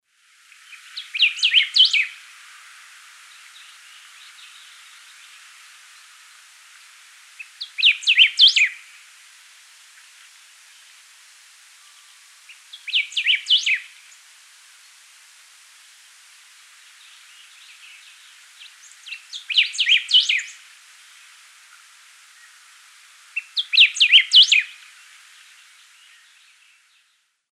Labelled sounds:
Golden-billed Saltator (Saltator aurantiirostris)
- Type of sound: song
- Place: Villa General Belgrano, Cordoba, Argentina
- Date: 2001-10-29